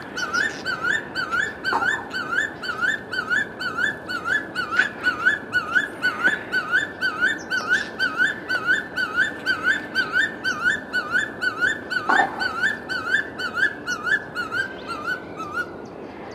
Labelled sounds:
Crowned Eagle (Stephanoaetus coronatus)
- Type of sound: call
- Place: East London, Amatole, Eastern Cape, South Africa
- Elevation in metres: 20
- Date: 2017-07-02 10:30